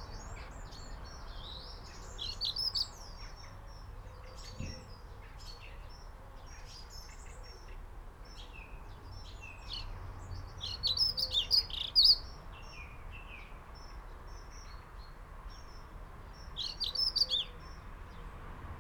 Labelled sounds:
Dunnock (Prunella modularis)